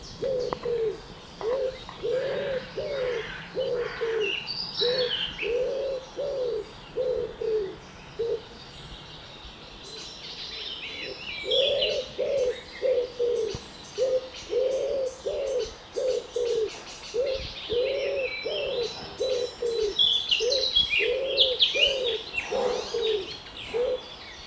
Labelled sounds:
Common Wood Pigeon (Columba palumbus)
- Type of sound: song
- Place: Gedser, Kroghage, Denmark
- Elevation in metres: 4
- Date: 2014-06-04 04:49